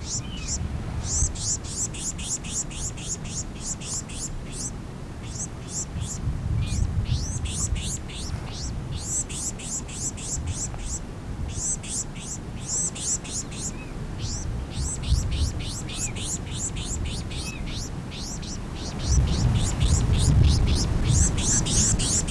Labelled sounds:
Plumbeous Sierra Finch (Geospizopsis unicolor)
- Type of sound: Young calls